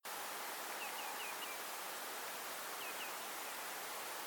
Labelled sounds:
Common Greenshank (Tringa nebularia)
- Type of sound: call
- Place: Ventiseri, Haute-Corse, Corse, France
- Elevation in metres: 0
- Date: 2019-09-06 23:30